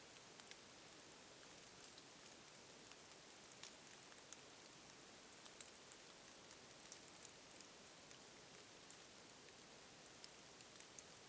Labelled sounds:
Tawny Owl (Strix aluco)
- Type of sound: call